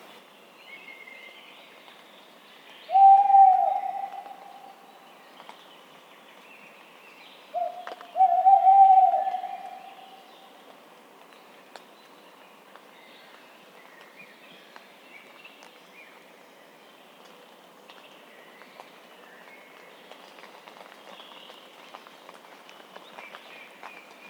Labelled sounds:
Tawny Owl (Strix aluco)
- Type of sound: song
- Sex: male
- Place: Fischach (near Augsburg), Schwaben, Bayern, Germany
- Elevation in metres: 500
- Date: 2016-06-12 04:00
- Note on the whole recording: -song/call?...at rain!- > in beech wood -- sound was trapped .(hab.AA) ...vielen dank an 'katha u. max', die meinen recorder vorort brachten! -- European Robin: ..& subsong